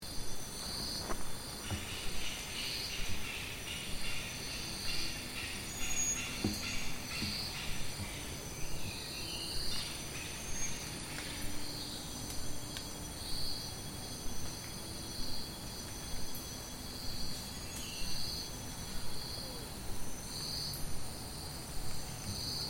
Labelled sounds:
Bay Woodpecker (Blythipicus pyrrhotis)
- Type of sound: call
- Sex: male
- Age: adult
- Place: Protection forest, five point count on forest interior, Laos university demostration forest, Vientiane Prefecture, Laos
- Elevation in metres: 340
- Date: 2018-11-09 18:00
- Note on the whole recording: Heard on forest interior , near a forest gap in a bamboo dominated forest, maybe from canopy?. My guess for the distance is 30 meters. I amplified the cut. To my knowledge , first occurrence record for the species in this part of Laos. Usually at higher elevations, however it has been reported in lower elevations in Thailand and Myanmar, and my record suggest the same, at least for this region in Laos